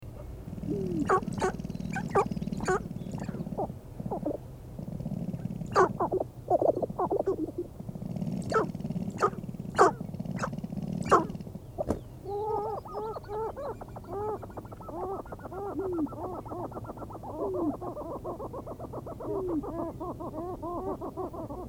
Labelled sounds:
Sharp-tailed Grouse (Tympanuchus phasianellus)
- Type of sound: drumming, song
- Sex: male
- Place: Trapper Mine, Moffat Co., Colorado, United States
- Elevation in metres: 1900
- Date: 2015-04-24 07:46